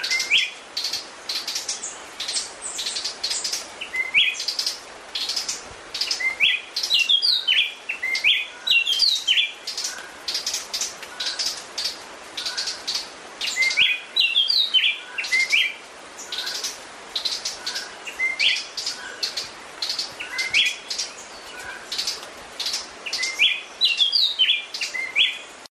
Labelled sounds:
Grey-breasted Wood Wren (Henicorhina leucophrys)
- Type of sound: song